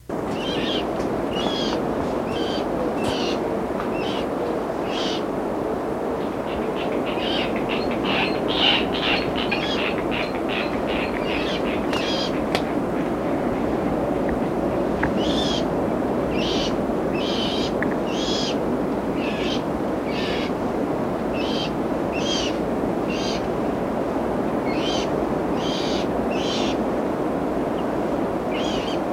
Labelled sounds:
Henderson Reed Warbler (Acrocephalus taiti)
- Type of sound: song
- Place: Henderson I., Pitcairn Group, UK, United Kingdom
- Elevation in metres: 20
- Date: 2012-02-21 10:30
- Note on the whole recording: natural song. bird seen vocalizing